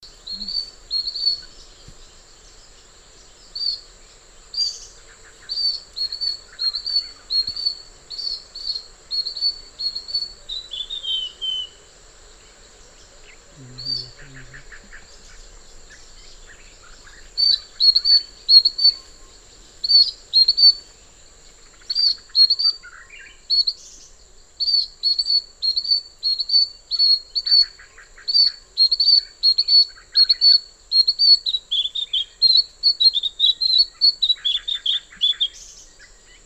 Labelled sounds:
Forest Robin (Stiphrornis erythrothorax)
- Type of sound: song
- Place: Semliki National Park, Bughendera, Bundibugyo, Western Region, Uganda
- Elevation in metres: 700
- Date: 2020-03-12 11:00